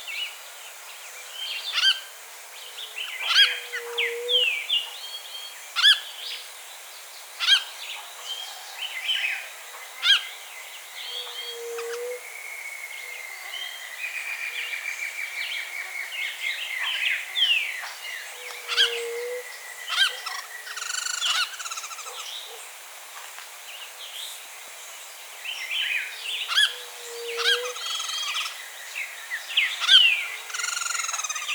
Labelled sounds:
Apical Flycatcher (Myiarchus apicalis)
- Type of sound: call